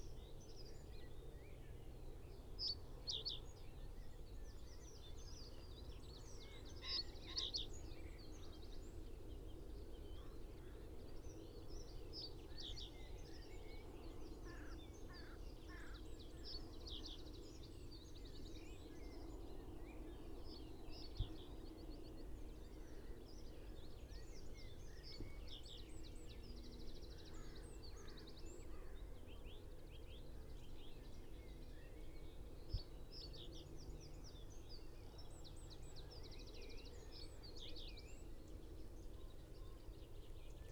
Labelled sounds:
Common Reed Bunting (Emberiza schoeniclus)
- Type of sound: song
- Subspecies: schoeniclus
- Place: Ryedale District (near Helperthorpe), North Yorkshire, England, United Kingdom
- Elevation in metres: 80
- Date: 2023-04-14 07:57